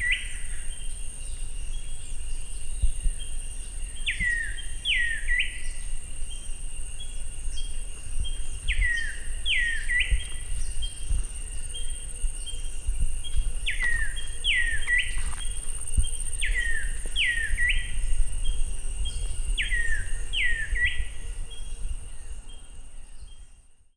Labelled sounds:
African Emerald Cuckoo (Chrysococcyx cupreus)
- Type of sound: song